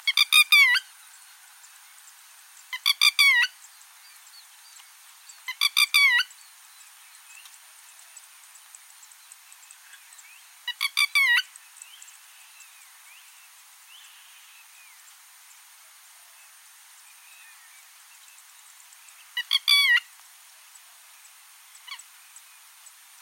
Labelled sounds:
Red-wattled Lapwing (Vanellus indicus)
- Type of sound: call
- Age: adult
- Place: Peninsular Malaysia (Sg Balang), Johor, Malaysia
- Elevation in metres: 0
- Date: 2022-11-27 10:30